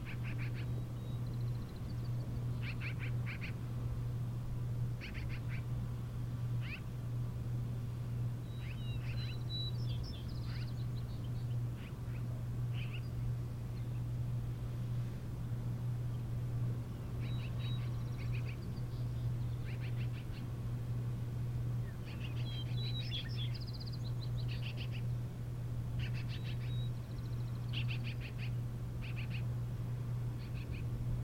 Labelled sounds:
Black-billed Magpie (Pica hudsonia)
- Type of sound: call